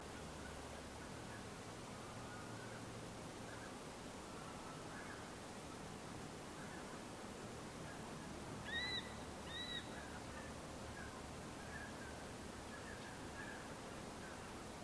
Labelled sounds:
Little Grebe (Tachybaptus ruficollis)
- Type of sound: call, nocturnal flight call
- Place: Driel, Overbetuwe, Gelderland, Netherlands
- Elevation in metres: 10
- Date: 2017-03-12 03:00